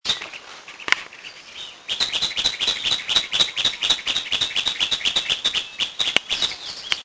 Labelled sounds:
Grey Apalis (Apalis cinerea)
- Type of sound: several birds
- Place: Parike Wood, near Kibungo, SE Rwanda, Rwanda
- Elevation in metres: 1340
- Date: 2009-10-11 10:00